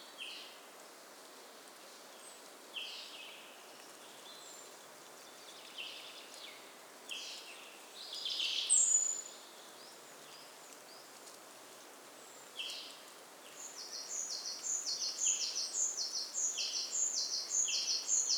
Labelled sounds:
Eurasian Blue Tit (Cyanistes caeruleus)
- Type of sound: song